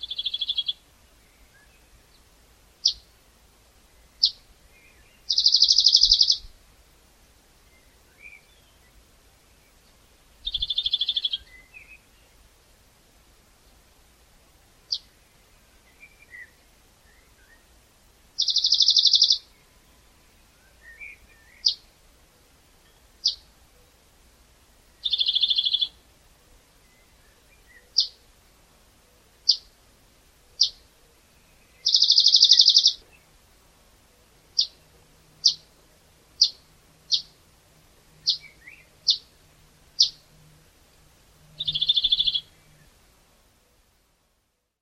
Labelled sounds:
Eastern Bonelli's Warbler (Phylloscopus orientalis)